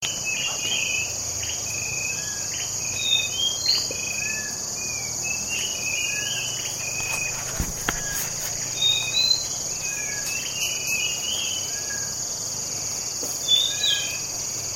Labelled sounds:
Yellow-wattled Bulbul (Poliolophus urostictus)
- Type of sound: song
- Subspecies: ilokensis
- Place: Cagayan Province North Luzon, Philippines
- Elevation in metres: 250
- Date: 2013-03-02 08:00